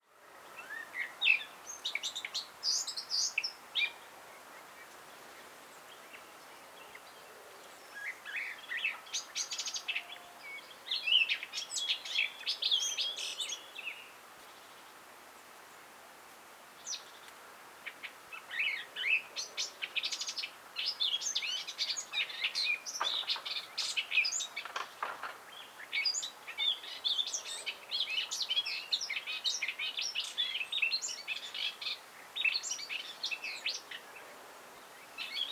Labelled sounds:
Eurasian Blackcap (Sylvia atricapilla)
- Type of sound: song
- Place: Lisle-sur-Tarn, Tarn, Occitanie, France
- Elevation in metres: 220
- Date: 2017-03-29 14:30